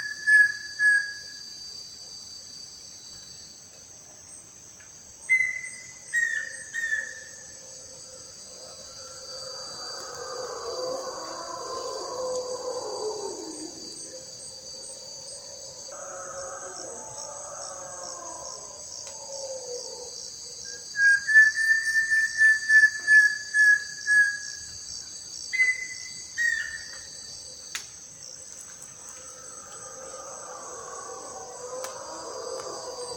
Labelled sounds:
Streak-chested Antpitta (Hylopezus perspicillatus)
- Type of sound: song